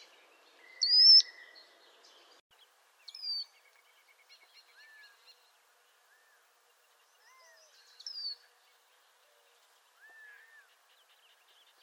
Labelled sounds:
Brown-headed Cowbird (Molothrus ater)